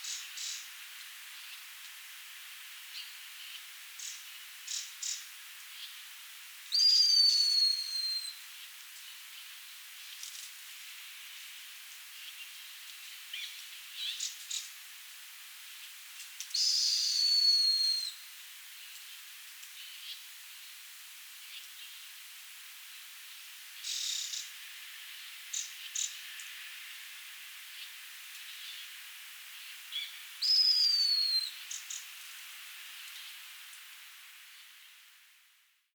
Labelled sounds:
Patagonian Tyrant (Colorhamphus parvirostris)
- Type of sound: call